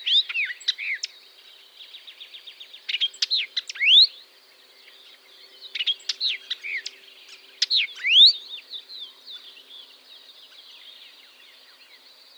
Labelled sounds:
Hooded Oriole (Icterus cucullatus)